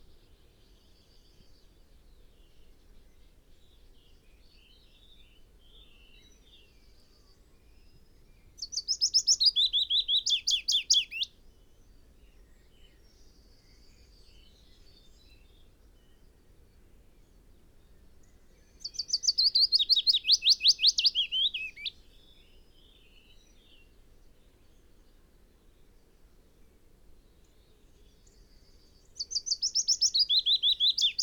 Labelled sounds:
Willow Warbler (Phylloscopus trochilus)
- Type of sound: song